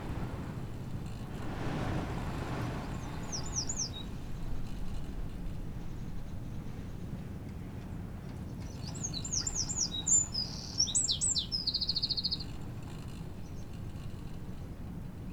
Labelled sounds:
Eurasian Wren (Troglodytes troglodytes)
- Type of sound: song